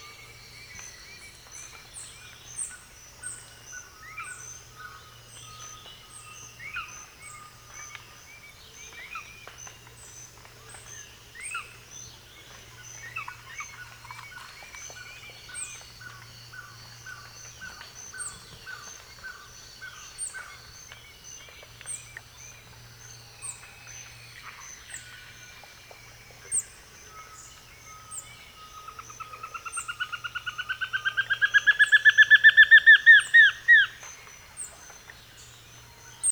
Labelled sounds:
Greyish Mourner (Rhytipterna simplex)
- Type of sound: song